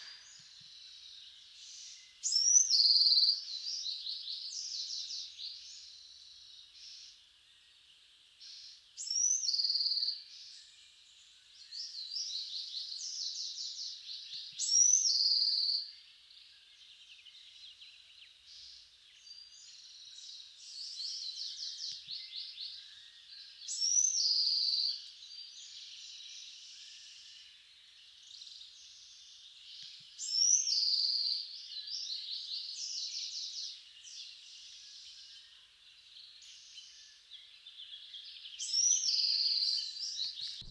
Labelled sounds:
Bewick's Wren (Thryomanes bewickii)
- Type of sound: song